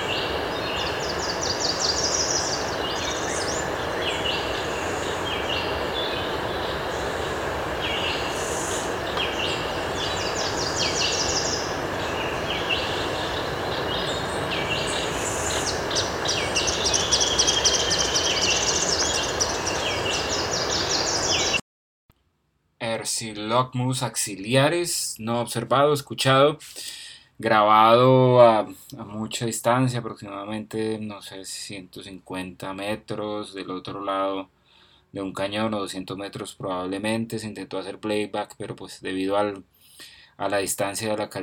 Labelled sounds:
Yellow-breasted Antwren (Herpsilochmus axillaris)
- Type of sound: song